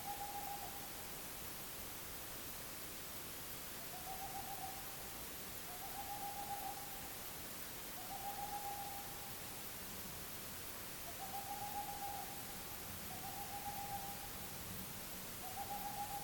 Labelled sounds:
Boreal Owl (Aegolius funereus)
- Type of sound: song